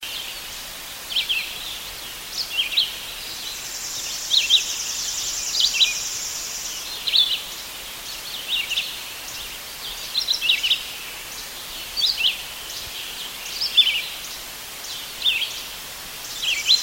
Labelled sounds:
Red-eyed Vireo (Vireo olivaceus)
- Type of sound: song
- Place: Curtis S. Read Scout Reservation, Brant Lake, New York, United States
- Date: 2015-05-17 06:15